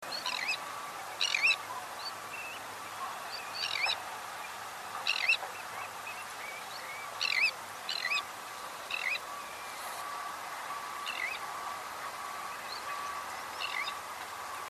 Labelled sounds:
Sandwich Tern (Thalasseus sandvicensis)
- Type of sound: call
- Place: Quinta da Rocha, Portimão, Faro, Portugal
- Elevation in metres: 10
- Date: 2019-08-22 08:21